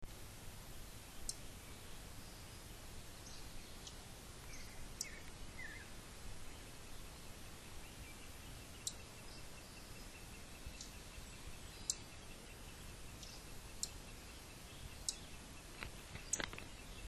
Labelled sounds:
Savannah Sparrow (Passerculus sandwichensis)
- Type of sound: alarm call
- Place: Little Green Lake, Cariboo, British Columbia, Canada
- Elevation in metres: 1300
- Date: 2010-06-19 07:01
- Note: Lincoln's Sparrow alarm calls in background